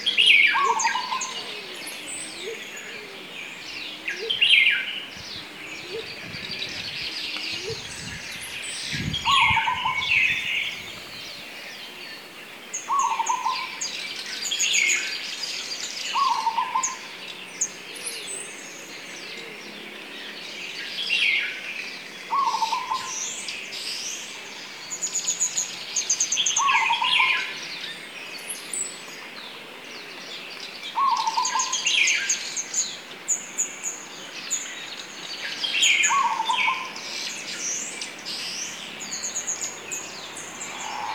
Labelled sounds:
Zebra Dove (Geopelia striata)